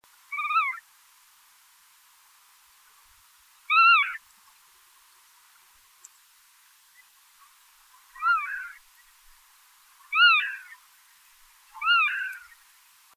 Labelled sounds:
Black-tailed Godwit (Limosa limosa)
- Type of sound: alarm call
- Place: Gmina Dąbrówka (near Kuligów), Wołomin County, Masovian Voivodeship, Poland
- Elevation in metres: 80
- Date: 2010-04-26 0:01